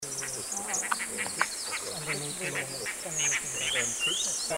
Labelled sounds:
Broad-billed Roller (Eurystomus glaucurus)
- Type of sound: call
- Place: Zombitse-Vohibasia National Park, Madagascar
- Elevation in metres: 800
- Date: 2013-11-09 08:00